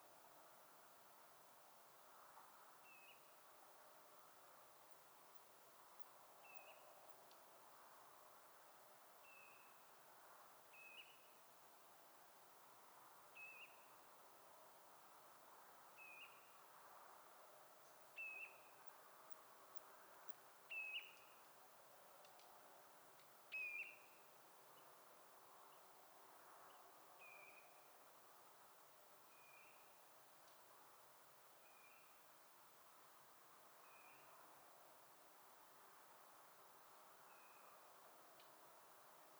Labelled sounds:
Common Ringed Plover (Charadrius hiaticula)
- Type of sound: flight call, nocturnal flight call
- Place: Thetford, Norfolk, United Kingdom
- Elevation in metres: 10
- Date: 2017-08-22 22:36
- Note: High pass filter (850Hz), amplification (4dB)